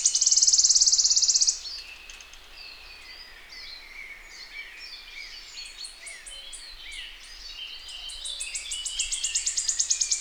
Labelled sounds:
Wood Warbler (Phylloscopus sibilatrix)
- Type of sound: song